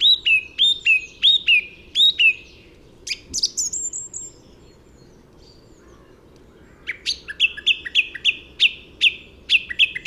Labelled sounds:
Song Thrush (Turdus philomelos)
- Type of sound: song